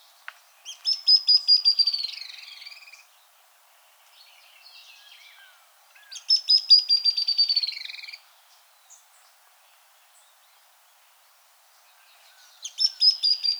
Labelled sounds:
Line-cheeked Spinetail (Cranioleuca antisiensis)
- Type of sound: song
- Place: Kentitambo lodge, Leymebamba, Amazonas, Peru
- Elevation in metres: 2400
- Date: 2023-03-18 09:30